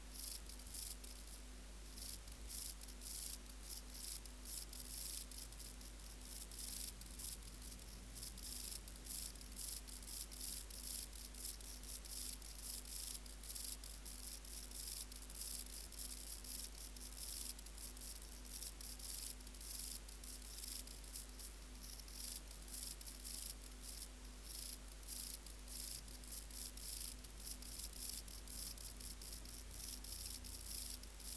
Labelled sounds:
Chorthippus karelini
- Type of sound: courtship song